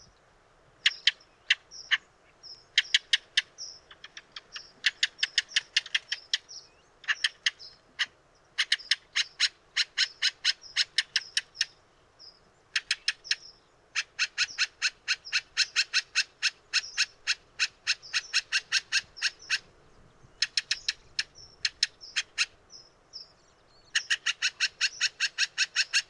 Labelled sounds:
Ring Ouzel (Turdus torquatus)